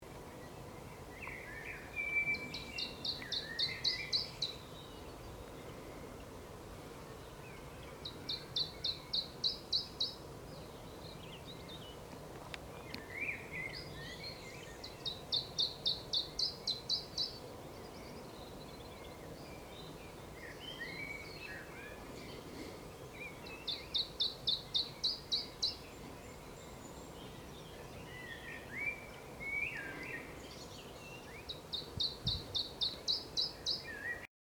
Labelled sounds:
Iberian Chiffchaff (Phylloscopus ibericus)
- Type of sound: song
- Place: Wirral (near Thurstaston), Merseyside, England, United Kingdom
- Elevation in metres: 70
- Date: 2018-05-15 16:00